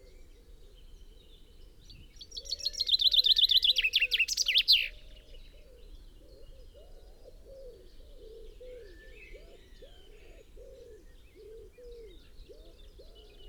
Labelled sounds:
Common Chaffinch (Fringilla coelebs)
- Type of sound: song